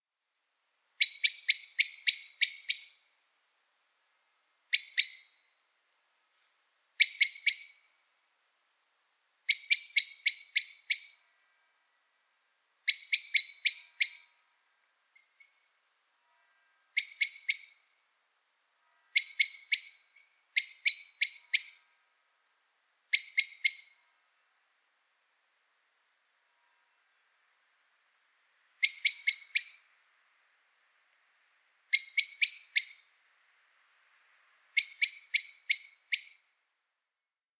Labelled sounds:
Common Blackbird (Turdus merula)
- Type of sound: call
- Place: Essen-Werden, Ruhrgebiet, Nordrhein-Westfalen, Germany
- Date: 2018-01-06 08:00